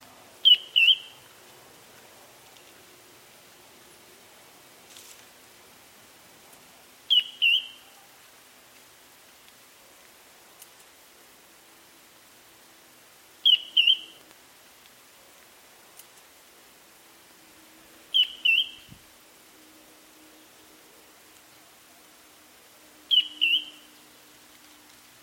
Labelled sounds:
Ferruginous Antbird (Drymophila ferruginea)
- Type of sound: song
- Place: Serra da Cantareira State Park. São Paulo, Brazil
- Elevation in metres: 800
- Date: 2012-09-02 09:00